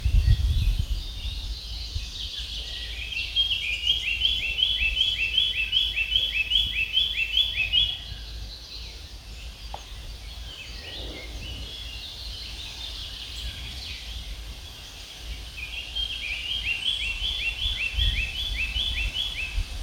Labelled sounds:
Eurasian Blackcap (Sylvia atricapilla)
- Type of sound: song, leiern-song
- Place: Kopačevo, Općina Bilje, Osijek-Baranja County, Croatia
- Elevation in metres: 80
- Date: 2022-06-14 09:00